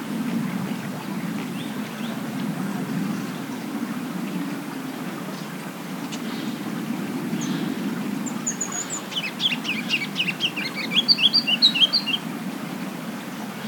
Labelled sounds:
Ruby-crowned Kinglet (Corthylio calendula)
- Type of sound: song